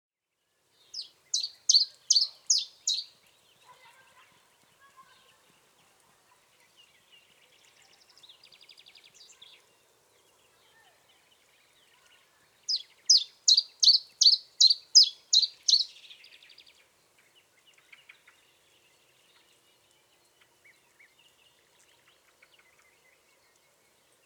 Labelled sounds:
Common Chiffchaff (Phylloscopus collybita)
- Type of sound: song
- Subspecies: menzbieri
- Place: Darkesh, Maneh Va Samalqan, North Khorasan Province, Iran
- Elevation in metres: 1400
- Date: 2022-04-29 18:10